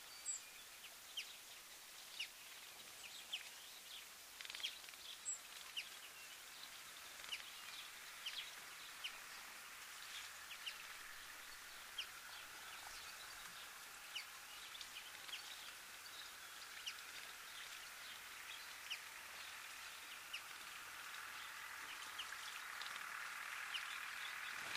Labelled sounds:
Common Chaffinch (Fringilla coelebs)